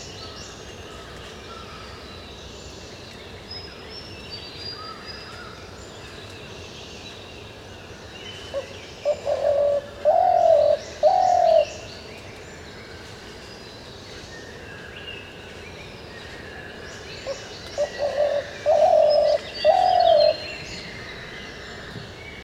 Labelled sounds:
Spotted Dove (Spilopelia chinensis)